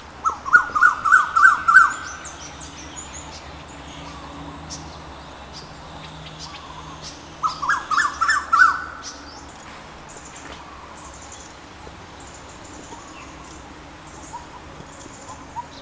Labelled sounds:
Asian Koel (Eudynamys scolopaceus)
- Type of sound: call
- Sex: male
- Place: eBird hotspot: Mahidol University [Salaya Campus] & Sireeruckhachart Botanical Garden, Nakhon Pathom, Thailand
- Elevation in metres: 0
- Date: 2020-07-26 09:30
- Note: Recorded with my ZOOM H5 and high pass filter with Audacity applied Discover the bird in top of a tree outside the entrance to Sireeruckhachati Nature Learning Park. I start my recorder and I get 2 calls before flying away